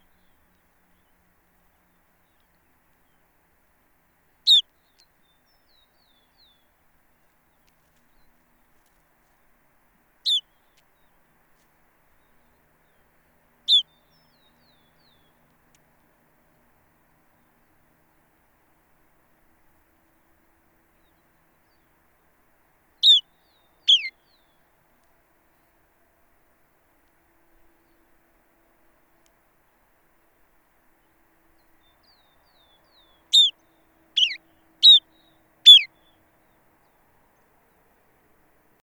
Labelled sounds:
Yellow-bridled Finch (Melanodera xanthogramma)